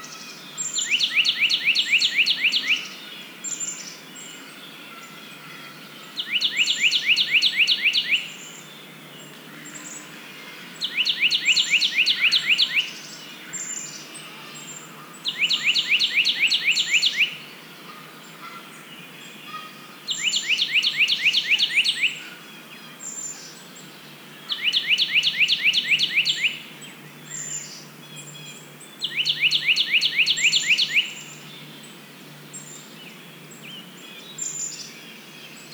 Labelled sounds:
Carolina Wren (Thryothorus ludovicianus)
- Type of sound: song